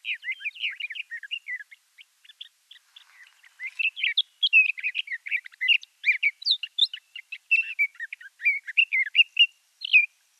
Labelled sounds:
Sage Thrasher (Oreoscoptes montanus)
- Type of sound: song